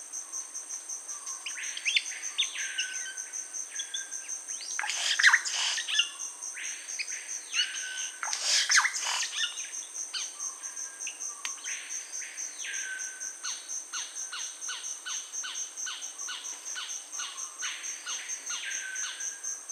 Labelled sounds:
Yellow-rumped Cacique (Cacicus cela)